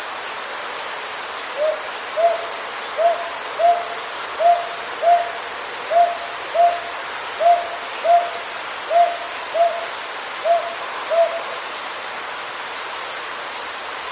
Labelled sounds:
Northern Boobook (Ninox japonica)
- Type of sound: song
- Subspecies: japonica
- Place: West Daejeon, South Korea
- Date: 2011-06-08 20:02